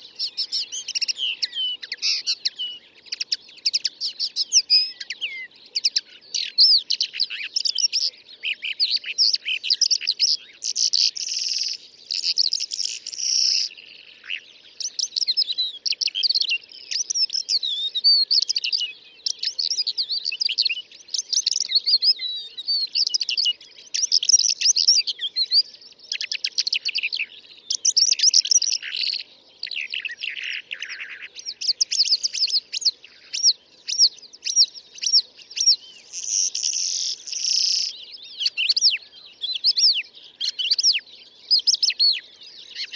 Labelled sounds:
Calandra Lark (Melanocorypha calandra)